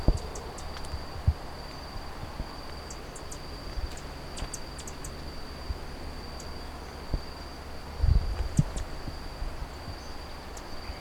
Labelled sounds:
Speckled Tanager (Ixothraupis guttata)
- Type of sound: call
- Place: La Escalera - Canaima National Park - Venezuela, Venezuela
- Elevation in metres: 1400
- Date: 2017-01-29 07:00